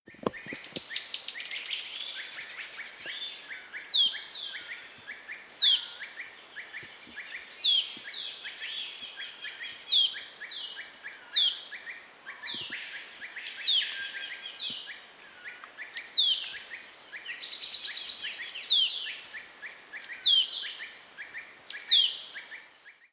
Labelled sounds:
Fulvous Shrike-Tanager (Lanio fulvus)
- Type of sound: song
- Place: Montagne des Singes, Kourou, French Guiana
- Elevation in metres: 60
- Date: 2020-01-23 14:30